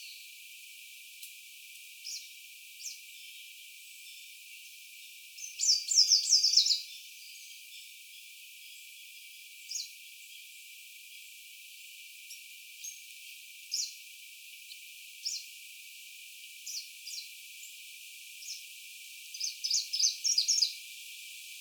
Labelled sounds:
Greenish Warbler (Phylloscopus trochiloides)
- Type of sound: song